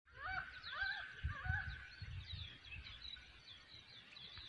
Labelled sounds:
Augur Buzzard (Buteo augur)
- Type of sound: call
- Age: adult
- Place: Tarakea, Rombo, Kilimanjaro Region, Tanzania
- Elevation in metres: 1600
- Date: 2020-12-21 15:09